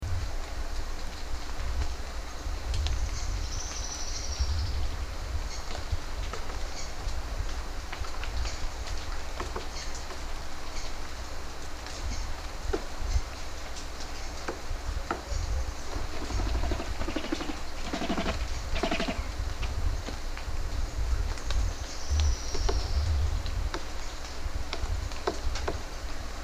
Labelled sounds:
Sharp-billed Treehunter (Heliobletus contaminatus)
- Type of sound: song
- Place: Campos do Jordão, São Paulo, Brazil
- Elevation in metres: 1500
- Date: 2013-06-23 16:30